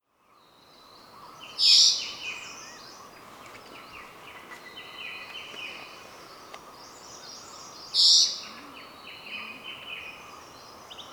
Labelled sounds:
Blue Whistling Thrush (Myophonus caeruleus)
- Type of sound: call
- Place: Doi Pha Hom Pok National Park (Doi Lang East), Thailand
- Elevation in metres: 1700
- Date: 2019-02-19 07:15
- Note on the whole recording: Some yellow on bill, so possibly M.c. eugenei. Bird calling from tree in campground, bending forward and flicking tail up